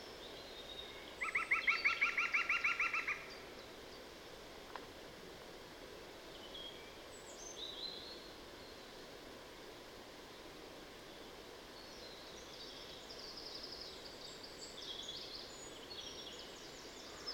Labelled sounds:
European Green Woodpecker (Picus viridis)
- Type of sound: call, song
- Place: Hensies, Hainaut, Wallonie, Belgium
- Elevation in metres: 30
- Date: 2020-04-22 19:00